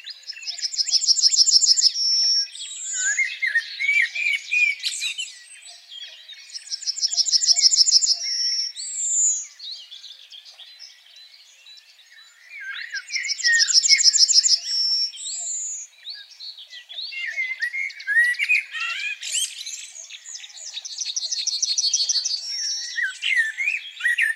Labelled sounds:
Yellowhammer (Emberiza citrinella)
- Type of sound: song